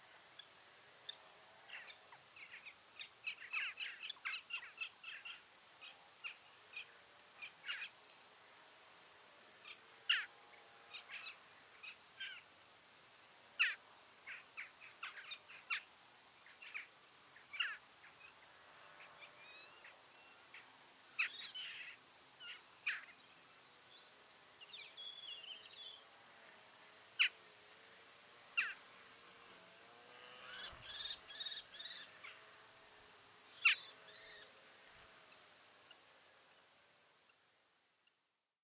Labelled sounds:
Common Kestrel (Falco tinnunculus)
- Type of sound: alarm call